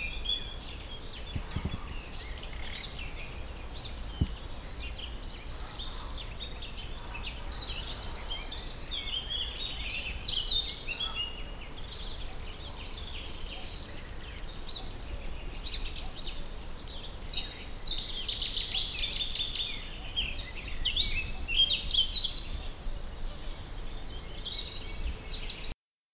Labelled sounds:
Cetti's Warbler (Cettia cetti)
- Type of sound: song